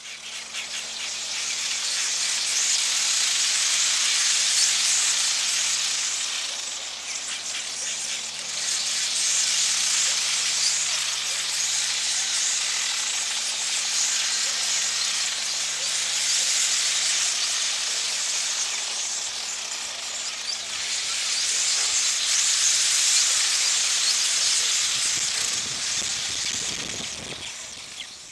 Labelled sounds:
Chestnut Weaver (Ploceus rubiginosus)
- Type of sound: call, song
- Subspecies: rubiginosus
- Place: Hargeisa City, Somaliland, Somalia
- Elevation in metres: 1300
- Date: 2014-03-29 17:00
- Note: Incredibly loud and explosive chatter by a few dozen birds